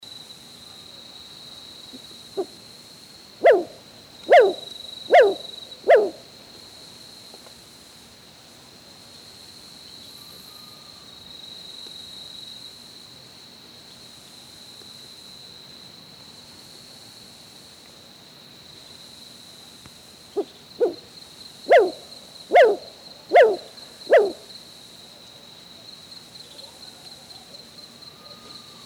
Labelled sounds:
Mottled Owl (Strix virgata)
- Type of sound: song
- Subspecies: virgata
- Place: Azuay: upper Yunguilla Valley, Ecuador
- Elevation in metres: 1650
- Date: 1998-12-03 19:30